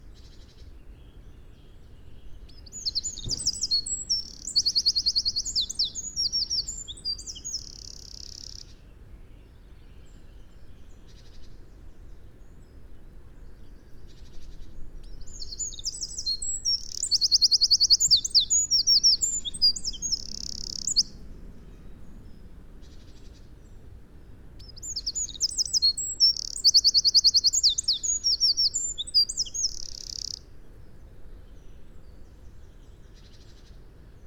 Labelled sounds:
Eurasian Wren (Troglodytes troglodytes)
- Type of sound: song
- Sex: male
- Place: Ryedale District (near Helperthorpe), North Yorkshire, England, United Kingdom
- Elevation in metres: 80
- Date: 2014-03-17 06:55
- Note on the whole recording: Wren song ... not filtered ... parabolic ... windy